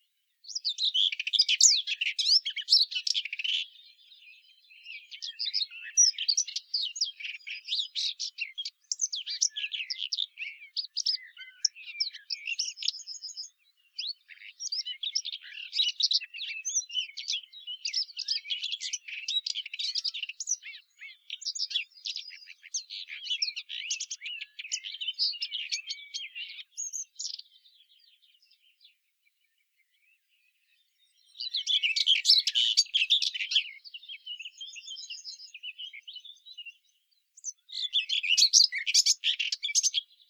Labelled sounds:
Common Whitethroat (Curruca communis)
- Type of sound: song